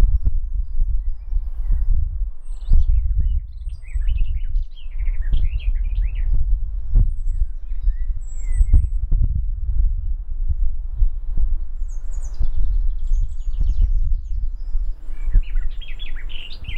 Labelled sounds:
Garden Warbler (Sylvia borin)
- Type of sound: song